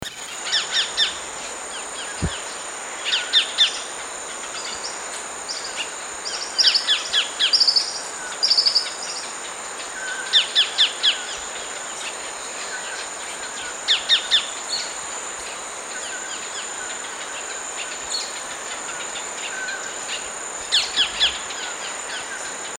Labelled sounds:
Grey-capped Flycatcher (Myiozetetes granadensis)
- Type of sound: song
- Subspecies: granadensis
- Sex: male
- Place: Puntarenas, Costa Rica
- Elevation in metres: 260
- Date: 2019-07-26 06:30